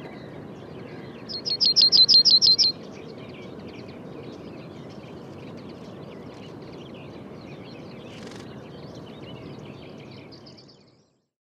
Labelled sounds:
Yellowhammer (Emberiza citrinella)
- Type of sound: song